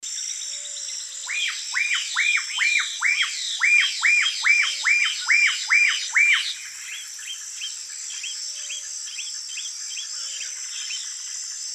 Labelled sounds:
Black-capped Donacobius (Donacobius atricapilla)
- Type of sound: song
- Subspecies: atricapilla
- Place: fields S of Peperpot plantation, Meerzorg, Commewijne, Suriname
- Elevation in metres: 10
- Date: 2019-08-08 07:54
- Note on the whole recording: About 6 individuals in the vicinity